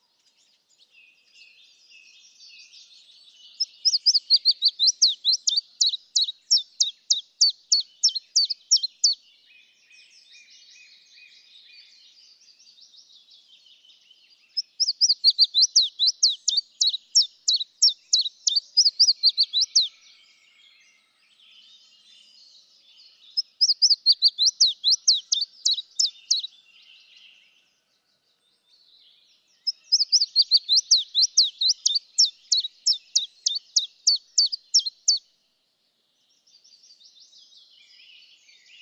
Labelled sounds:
Common Chiffchaff (Phylloscopus collybita)